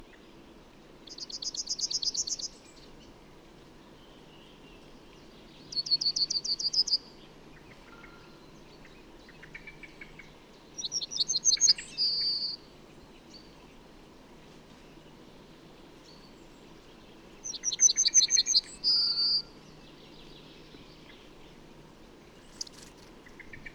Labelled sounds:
Yellowhammer (Emberiza citrinella)
- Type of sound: song
- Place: Baggböle, Umeå, Västerbottens län, Sweden
- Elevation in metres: 10
- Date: 2018-04-18 08:00